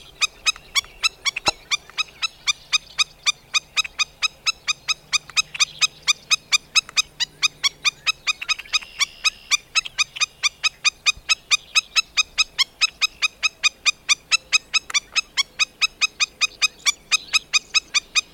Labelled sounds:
Black-necked Stilt (Himantopus mexicanus)
- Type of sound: alarm call
- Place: Pettijean Road, Jefferson Davis Parish, Louisiana, United States
- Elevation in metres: 0
- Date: 2016-05-14 17:00